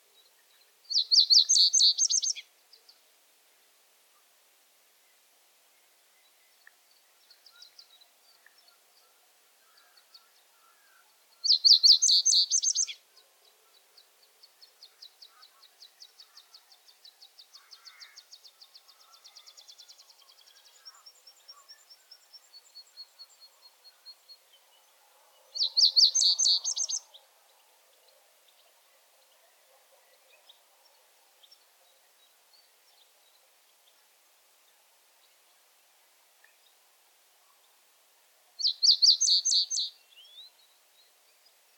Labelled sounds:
Common Reed Bunting (Emberiza schoeniclus)
- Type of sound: song
- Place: Kalmthout, Antwerpen, Vlaanderen, Belgium
- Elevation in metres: 20
- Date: 2020-03-30 00:00